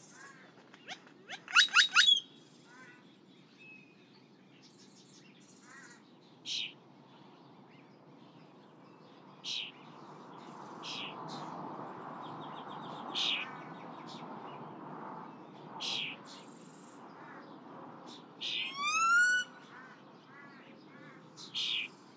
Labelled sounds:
Great-tailed Grackle (Quiscalus mexicanus)
- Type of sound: song